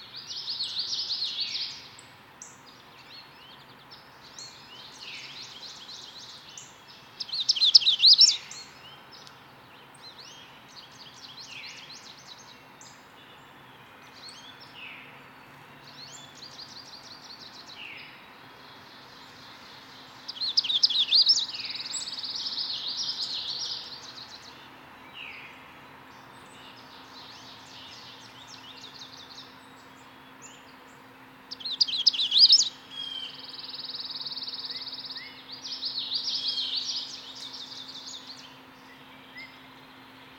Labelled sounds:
Magnolia Warbler (Setophaga magnolia)
- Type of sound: song